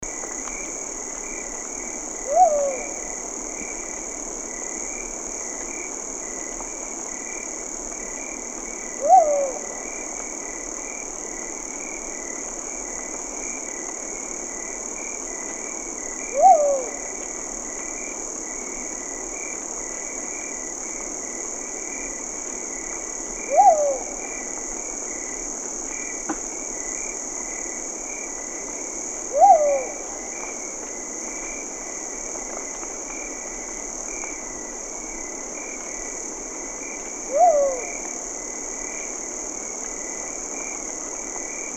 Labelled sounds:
African Wood Owl (Strix woodfordii)
- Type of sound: song
- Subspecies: umbrina
- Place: Bale, Oromia, Ethiopia
- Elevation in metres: 1700
- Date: 2011-11-07 18:46